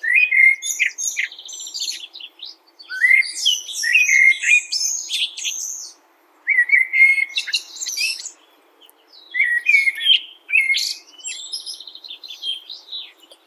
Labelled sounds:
Common Blackbird (Turdus merula)
- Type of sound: song